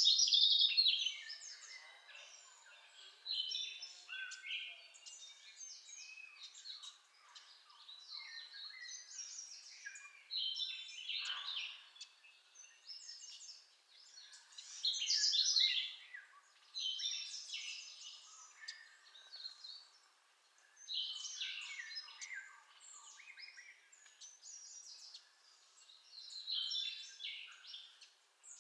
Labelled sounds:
House Wren (Troglodytes aedon)
- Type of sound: song